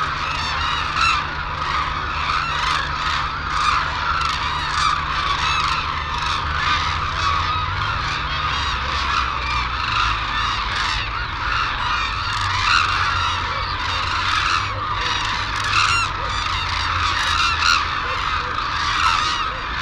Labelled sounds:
Hooded Crane (Grus monacha)